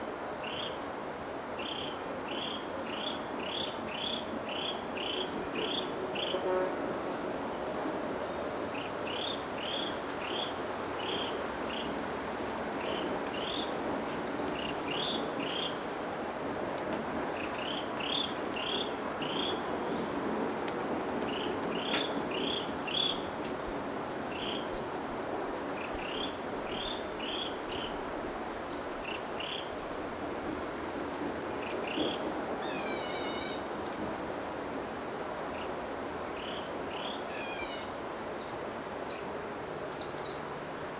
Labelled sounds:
Collared Finchbill (Spizixos semitorques)
- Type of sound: call
- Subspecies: cinereicapillus
- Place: Jiji Township, Taiwan
- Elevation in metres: 260
- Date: 2021-02-25 08:32